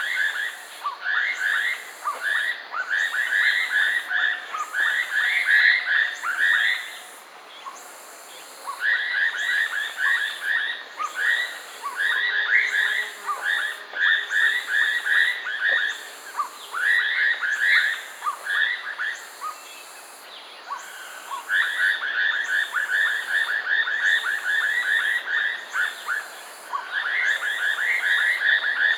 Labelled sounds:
Striated Laughingthrush (Grammatoptila striata)
- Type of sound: call